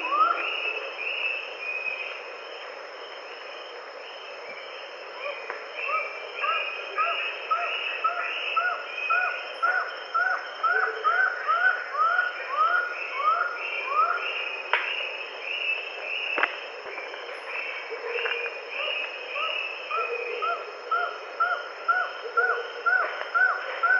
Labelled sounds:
Slaty-backed Forest Falcon (Micrastur mirandollei)
- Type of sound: song